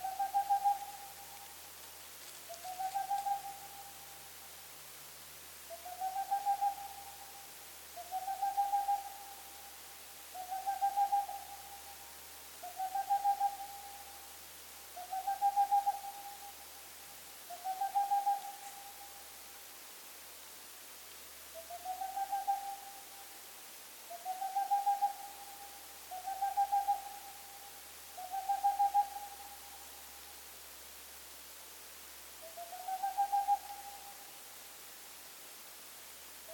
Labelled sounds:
Boreal Owl (Aegolius funereus)
- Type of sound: song